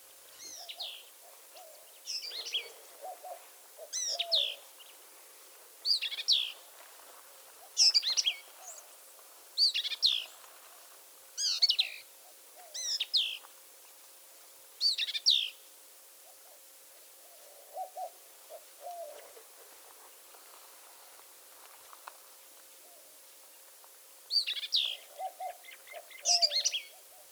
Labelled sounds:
Dwarf Vireo (Vireo nelsoni)
- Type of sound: song